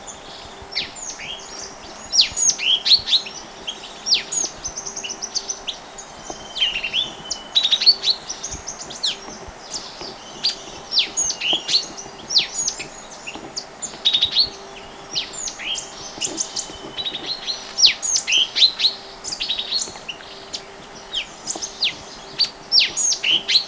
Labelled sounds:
Yellow-cheeked Tit (Machlolophus spilonotus)
- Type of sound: song
- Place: Ang Ka Summit Trail, Doi Inthanon National Park, Thailand
- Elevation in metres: 2600
- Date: 2022-02-27 08:00